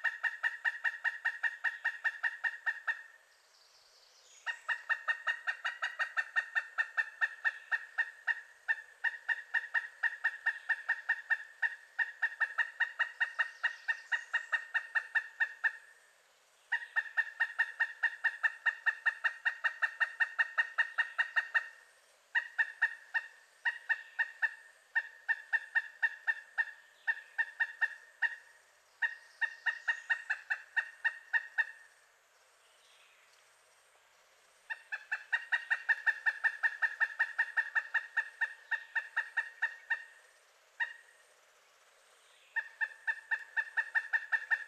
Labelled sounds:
Pileated Woodpecker (Dryocopus pileatus)
- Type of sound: call